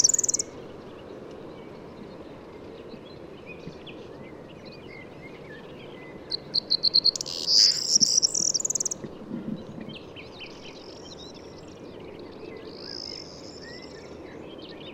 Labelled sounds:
Corn Bunting (Emberiza calandra)
- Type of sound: song